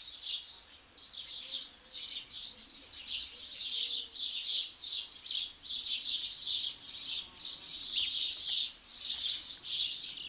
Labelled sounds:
House Sparrow (Passer domesticus)